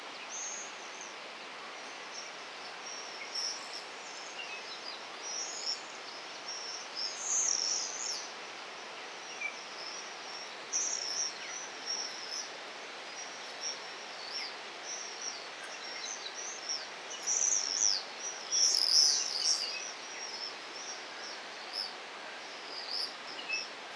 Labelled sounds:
African Black Swift (Apus barbatus)
- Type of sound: call, flight call
- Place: Victoria Falls, Hwange, Matabeleland North Province, Zimbabwe
- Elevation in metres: 900
- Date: 2022-11-25 05:30